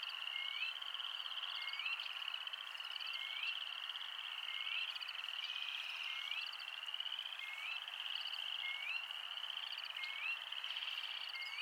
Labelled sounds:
Sora (Porzana carolina)
- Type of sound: song